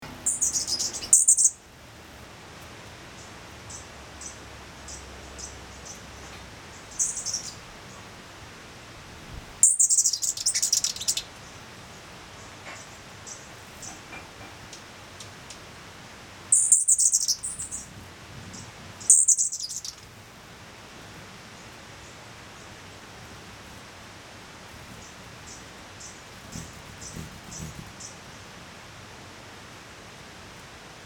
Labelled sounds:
Sparkling Violetear (Colibri coruscans)
- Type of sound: call, song
- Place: Finca La Huerfana, Tachira State - Venezuela, Venezuela
- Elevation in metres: 2200
- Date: 2014-05-14 07:30
- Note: adult calling and singing close to the feeders of Posada Finca La Huerfana